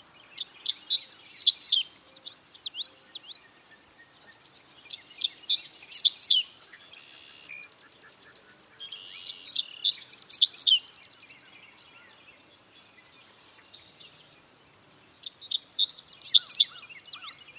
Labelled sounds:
Dickcissel (Spiza americana)
- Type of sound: song